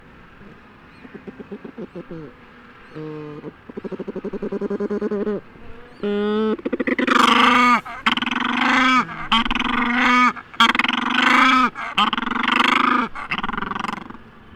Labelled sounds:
Macaroni Penguin (Eudyptes chrysolophus)
- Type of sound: begging call, call, song
- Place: Sourcil Noir, France
- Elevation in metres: 60
- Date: 2022-12-12 10:00